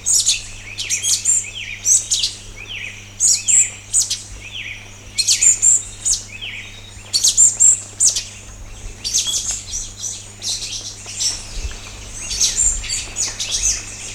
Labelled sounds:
Ochre-breasted Tanager (Chlorothraupis stolzmanni)
- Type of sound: song